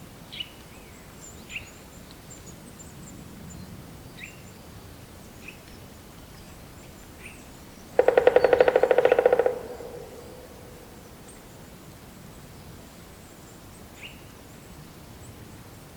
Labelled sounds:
Black Woodpecker (Dryocopus martius)